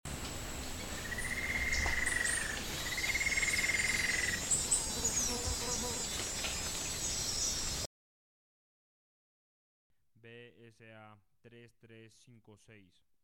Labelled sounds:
Spot-backed Antwren (Herpsilochmus dorsimaculatus)